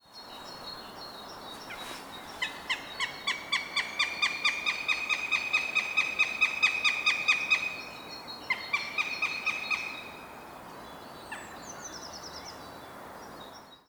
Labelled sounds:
Northern Goshawk (Accipiter gentilis)
- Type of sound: call
- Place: Frankfurt am Main, Darmstadt, Hessen, Germany
- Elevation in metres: 140
- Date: 2021-02-19 07:30